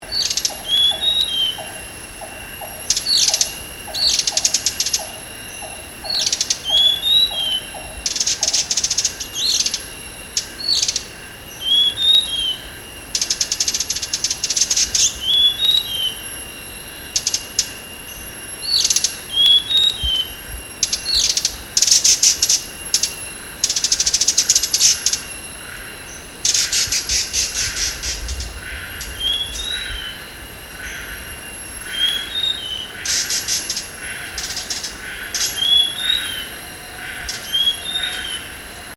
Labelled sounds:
Grey-chested Jungle Flycatcher (Cyornis umbratilis)
- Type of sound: song
- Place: Poring Hot Springs, Sabah, Borneo, Malaysia